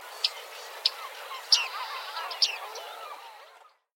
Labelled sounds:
Bearded Reedling (Panurus biarmicus)
- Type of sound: flight call
- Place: Chablais de Cudrefin, VD, Switzerland
- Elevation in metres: 420
- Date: 2017-07-06 09:30